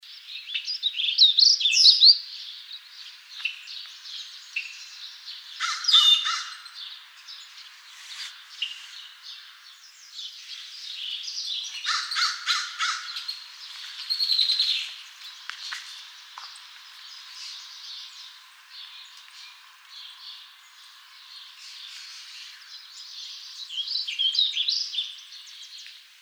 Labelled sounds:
Warbling Vireo (Vireo gilvus)
- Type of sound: song
- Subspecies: swainsoni
- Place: Maxwell Lake, Hinton, Alberta, Canada
- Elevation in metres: 1100
- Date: 2014-06-13 06:11